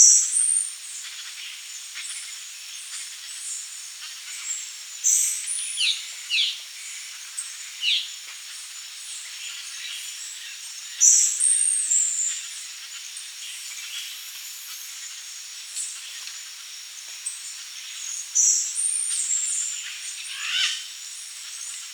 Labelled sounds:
Yellow-shouldered Grassquit (Loxipasser anoxanthus)
- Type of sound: song